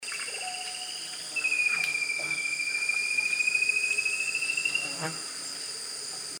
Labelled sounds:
Rufous-capped Antthrush (Formicarius colma)
- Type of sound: song
- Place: Base do Aliança, Parque Nacional do Viruá, Caracaraí, Roraima, Brazil
- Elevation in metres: 50
- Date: 2010-07-28 18:00